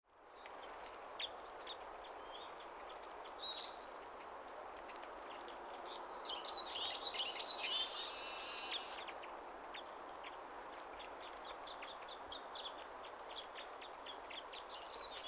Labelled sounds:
Eurasian Siskin (Spinus spinus)
- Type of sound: call, song
- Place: Gmina Lipowiec Kościelny, mławski, mazowieckie, Poland
- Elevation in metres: 160
- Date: 2014-02-21 12:00